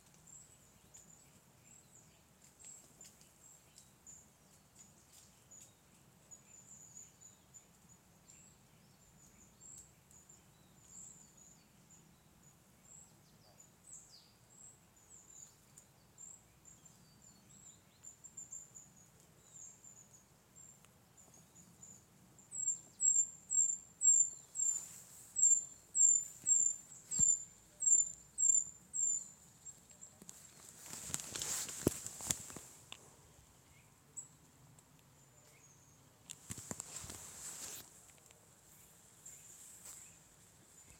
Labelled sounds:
Eurasian Treecreeper (Certhia familiaris)